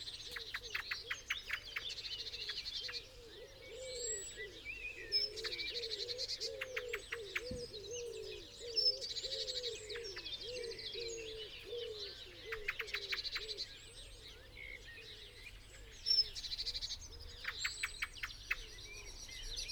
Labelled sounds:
Common Blackbird (Turdus merula)